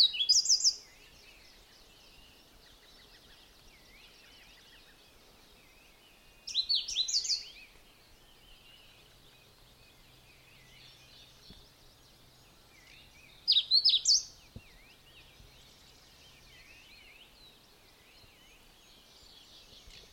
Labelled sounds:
Martens's Warbler (Phylloscopus omeiensis)
- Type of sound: song